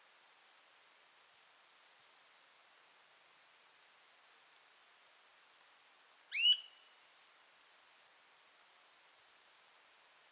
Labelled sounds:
Nutting's Flycatcher (Myiarchus nuttingi)
- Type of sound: call